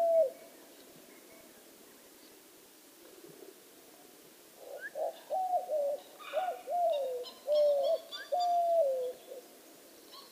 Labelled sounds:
White-winged Dove (Zenaida asiatica)